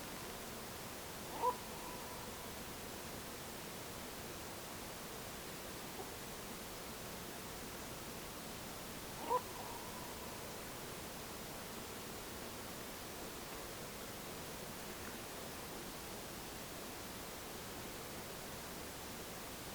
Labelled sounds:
Baikal Teal (Sibirionetta formosa)
- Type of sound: song